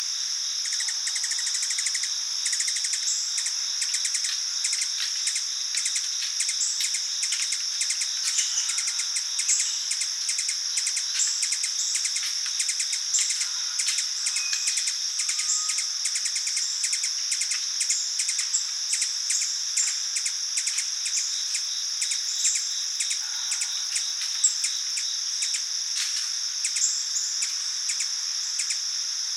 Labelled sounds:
Ruby-throated Hummingbird (Archilochus colubris)
- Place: Hendrix Habitat - Fairview, Williamson County, Tennessee, United States
- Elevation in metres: 260
- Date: 2020-09-11 06:30